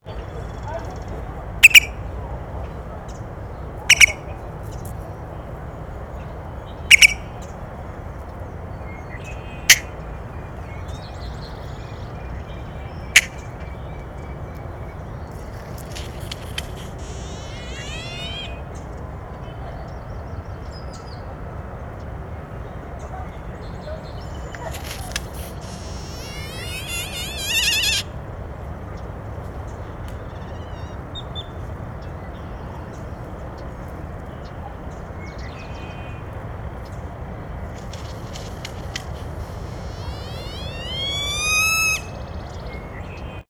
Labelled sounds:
Great-tailed Grackle (Quiscalus mexicanus)
- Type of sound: call, song
- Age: adult
- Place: Parque Ecológico de Xochimilco, Mexico
- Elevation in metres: 2200
- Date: 2024-02-10 09:30